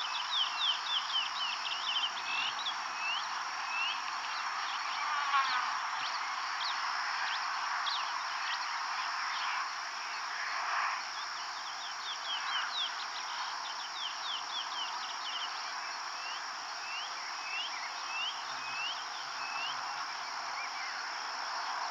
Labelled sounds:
White-bellied Seedeater (Sporophila leucoptera)
- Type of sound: song